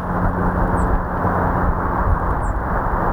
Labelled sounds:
Savannah Sparrow (Passerculus sandwichensis)
- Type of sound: call, flight call
- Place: Griffith Park (near Los Angeles), Los Angeles County, California, United States
- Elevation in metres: 300
- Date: 2022-11-05 08:00